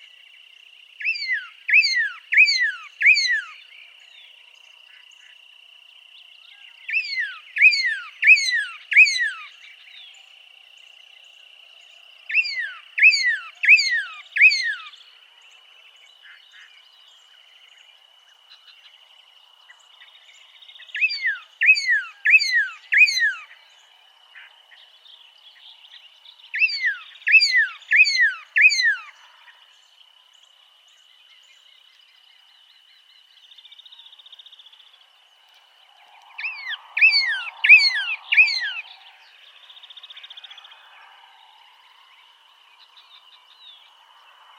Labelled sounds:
Pyrrhuloxia (Cardinalis sinuatus)
- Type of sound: song